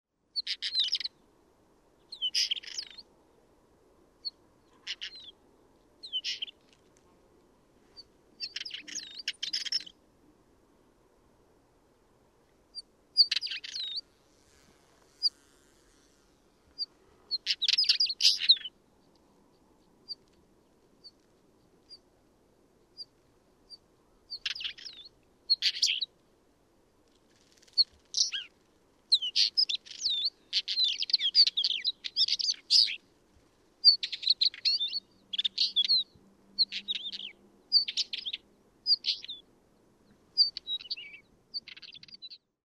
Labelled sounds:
Northern Wheatear (Oenanthe oenanthe)
- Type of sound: song
- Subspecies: oenanthe
- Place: Njulla, Abisko, Lappland, Sweden
- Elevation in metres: 1200
- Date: 2014-06-27 11:00